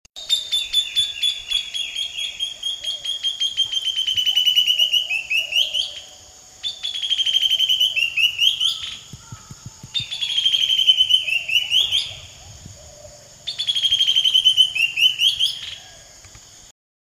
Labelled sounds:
Black-tailed Leaftosser (Sclerurus caudacutus)
- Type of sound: song
- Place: route Paul Isnard, Saint-Laurent-du-Maroni, French Guiana
- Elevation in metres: 30
- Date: 2008-04-15 08:40
- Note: just after playback (same bird as XC42095)